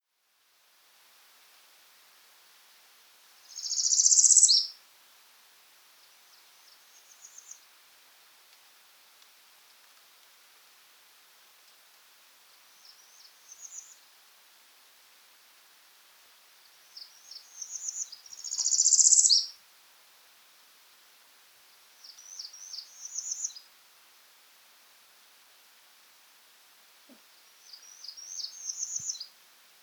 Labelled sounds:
Northern Parula (Setophaga americana)
- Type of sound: song
- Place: Rothenbach Park, Sarasota, Sarasota County, Florida, United States
- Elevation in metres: 20
- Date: 2017-03-09 14:00